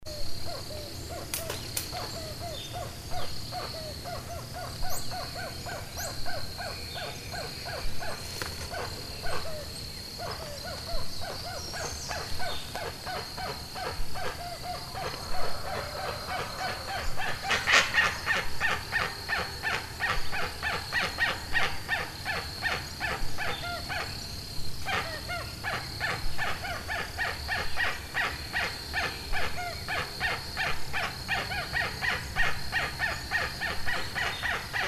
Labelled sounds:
Dusky-legged Guan (Penelope obscura)
- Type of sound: song
- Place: Sítio do Cervo, Miracatú-SP, Brazil
- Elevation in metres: 50
- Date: 2008-08-12 07:30
- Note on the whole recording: Full build-up from soft 'jacu' call to loud alarm screech